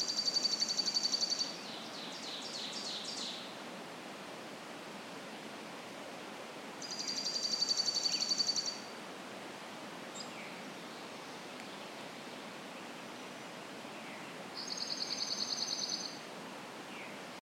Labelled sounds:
Dark-eyed Junco (Junco hyemalis)
- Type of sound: song